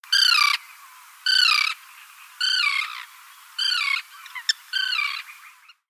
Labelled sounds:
Common Tern (Sterna hirundo)
- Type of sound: flight call
- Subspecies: hirundo
- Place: Chablais de Cudrefin, VD, Switzerland
- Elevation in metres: 420
- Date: 2014-06-03 13:00